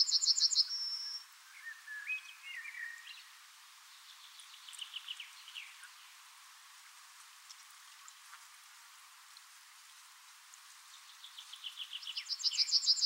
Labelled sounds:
Yellowhammer (Emberiza citrinella)
- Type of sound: song